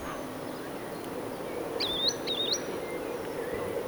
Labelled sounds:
Green Sandpiper (Tringa ochropus)
- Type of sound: call
- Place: Saint-Martin-aux-Champs, Marne, Grand Est, France
- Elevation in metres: 90
- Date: 2020-07-02 21:00